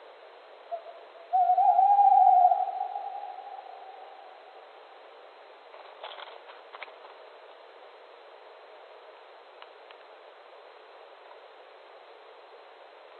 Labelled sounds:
Tawny Owl (Strix aluco)
- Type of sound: song